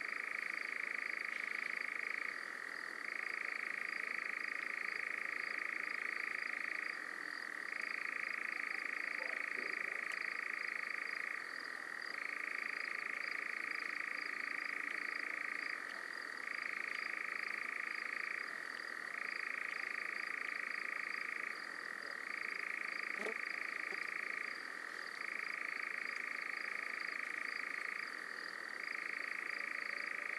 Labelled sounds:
European Nightjar (Caprimulgus europaeus)